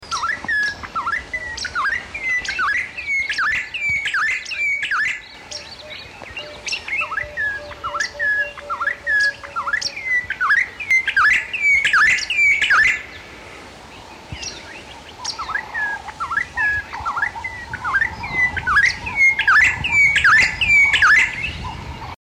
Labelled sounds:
White-browed Robin-Chat (Cossypha heuglini)
- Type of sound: song
- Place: Pafuri Picnic Area-Kruger, Limpopo, South Africa
- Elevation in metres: 206
- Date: 2003-10-13